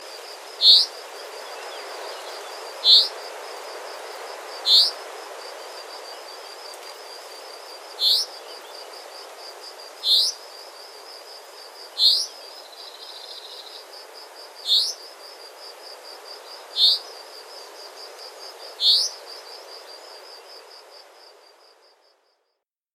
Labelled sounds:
Common Chaffinch (Fringilla coelebs)
- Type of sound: call
- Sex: male
- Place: Santu Lussurgiu, Provincia di Oristano, Sardegna, Italy
- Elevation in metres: 900
- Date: 2017-05-15 14:00